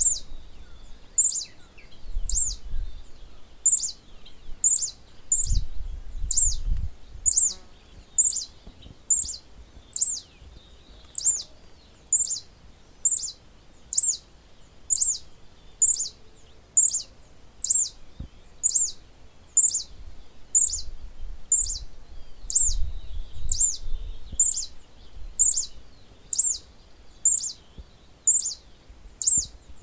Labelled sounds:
Broad-tipped Hermit (Anopetia gounellei)
- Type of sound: song